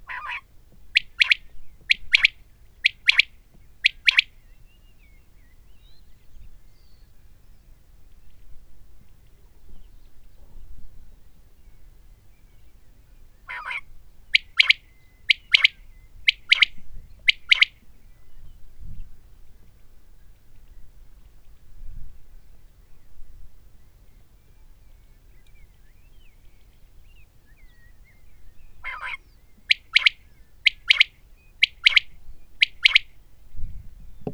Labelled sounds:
Common Quail (Coturnix coturnix)
- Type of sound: song